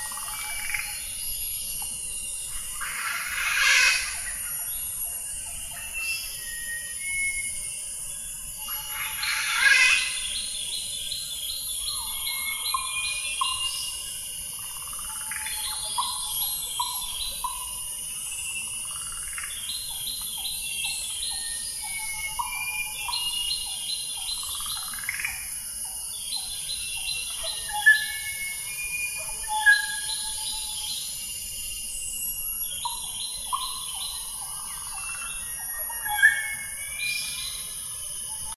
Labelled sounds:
Malayan Black Magpie (Platysmurus leucopterus)